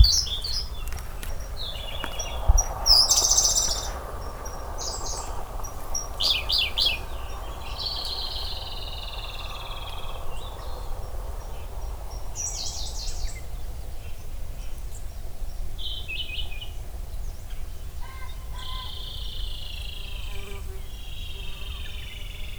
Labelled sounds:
Siberian Blue Robin (Larvivora cyane)
- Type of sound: song